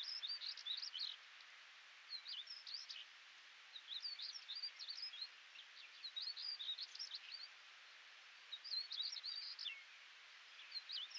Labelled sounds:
European Stonechat (Saxicola rubicola)
- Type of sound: song